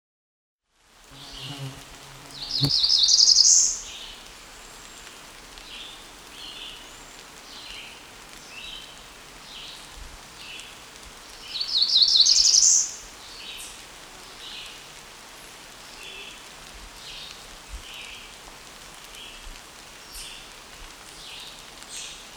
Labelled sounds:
Cerulean Warbler (Setophaga cerulea)
- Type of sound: song
- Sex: male
- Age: adult
- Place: Lambton Heritage Forest, Lambton County, Ontario, Canada
- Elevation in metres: 180
- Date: 2020-06-09 11:50